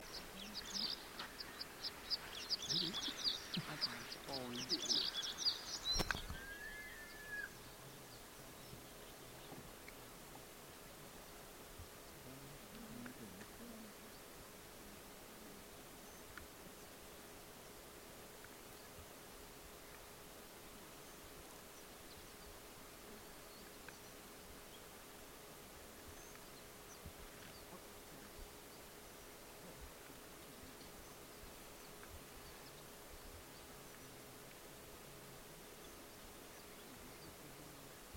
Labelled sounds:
Blyth's Pipit (Anthus godlewskii)
- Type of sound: nocturnal flight call, song
- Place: Bayandalai, Ömnögovi, Mongolia
- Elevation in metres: 2100
- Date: 2017-05-22 09:00